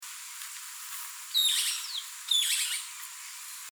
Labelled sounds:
Boat-billed Flycatcher (Megarynchus pitangua)
- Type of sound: song
- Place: Finca San Jorge, Morelia/Caquetá, Colombia
- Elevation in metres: 240
- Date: 2020-04-14 11:00